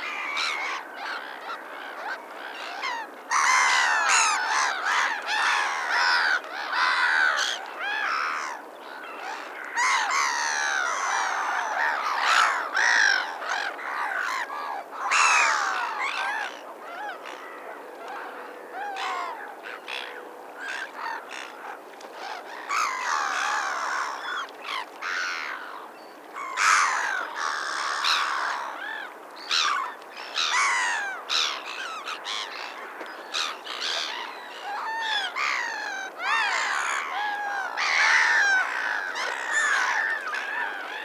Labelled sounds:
Black-headed Gull (Chroicocephalus ridibundus)